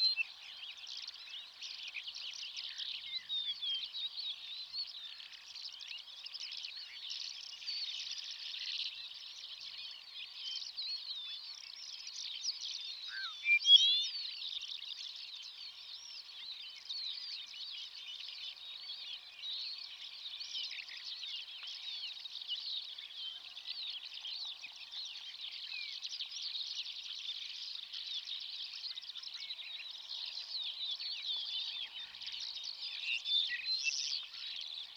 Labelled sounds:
Dupont's Lark (Chersophilus duponti)
- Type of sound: song